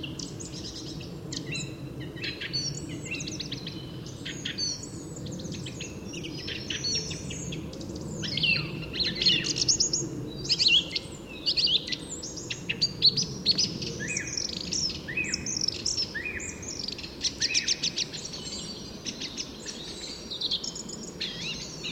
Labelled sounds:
Song Thrush (Turdus philomelos)
- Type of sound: song